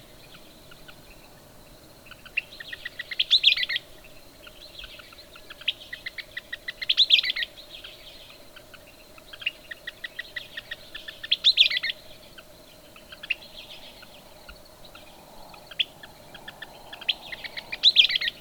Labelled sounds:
Western Kingbird (Tyrannus verticalis)
- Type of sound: song